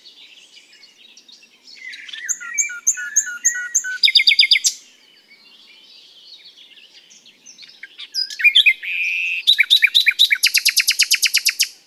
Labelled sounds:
Common Nightingale (Luscinia megarhynchos)
- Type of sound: song